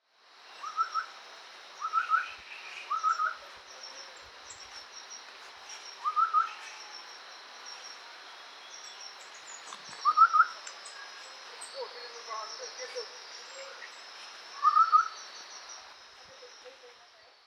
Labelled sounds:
Streak-breasted Scimitar Babbler (Pomatorhinus ruficollis)
- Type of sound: song
- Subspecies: ruficollis
- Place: Chandragiri, Makawanpur, Bagmati Province, Nepal
- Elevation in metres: 2500
- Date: 2023-10-13 10:45